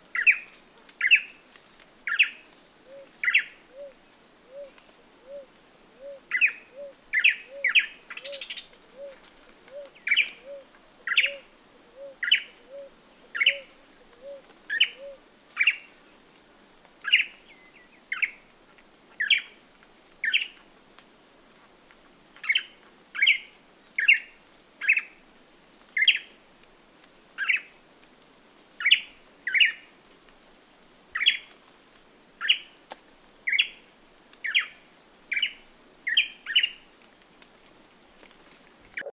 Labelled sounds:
Long-billed Wren (Cantorchilus longirostris)
- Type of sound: call